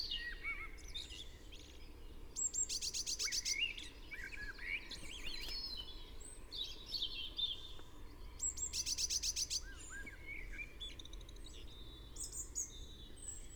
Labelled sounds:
Eurasian Blue Tit (Cyanistes caeruleus)
- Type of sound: call
- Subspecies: obscurus
- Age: adult
- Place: Ryedale District (near Helperthorpe), North Yorkshire, England, United Kingdom
- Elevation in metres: 80
- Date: 2022-04-11 06:47
- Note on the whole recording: Blue tit call ... not edited ... background noise ... call change 00:40 ... 03:37 ... ish